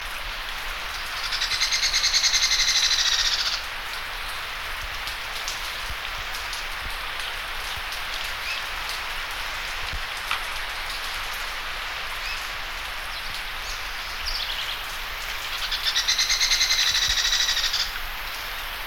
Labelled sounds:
Buff-browed Foliage-gleaner (Syndactyla rufosuperciliata)
- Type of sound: song
- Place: Samaipata, Bolivia
- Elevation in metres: 1100
- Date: 1994-12-22 13:10
- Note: ID certainty 100%. (Archiv. tape 26 side A track 11 seq. B)